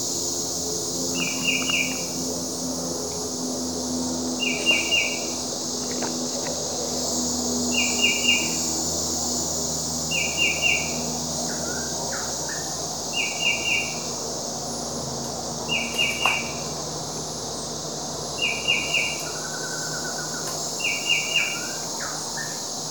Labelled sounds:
Green Shrike-Vireo (Vireolanius pulchellus)
- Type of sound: song